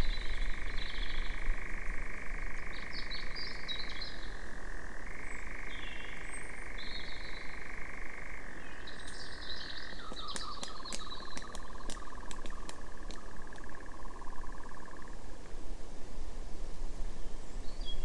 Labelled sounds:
European Nightjar (Caprimulgus europaeus)